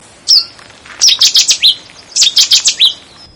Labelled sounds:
Cetti's Warbler (Cettia cetti)
- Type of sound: song
- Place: Saint-Aubin-sur-Quillebeuf, Eure, Upper Normandy, France
- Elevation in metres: 0
- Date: 2013-06-11 10:00